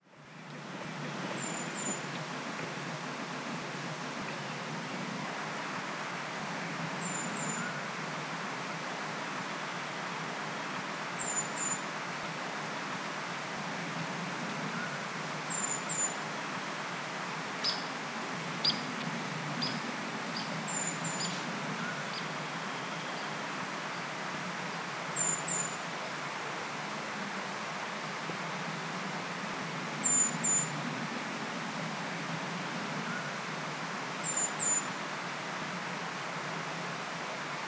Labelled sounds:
Brown Creeper (Certhia americana)
- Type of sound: call
- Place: Atascadero, California, Cerro Alto Campground, United States
- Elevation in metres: 340
- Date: 2018-04-08 17:55